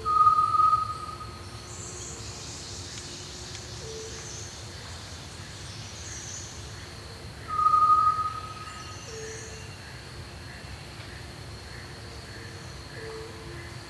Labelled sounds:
Grey Tinamou (Tinamus tao)
- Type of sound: advertising song of female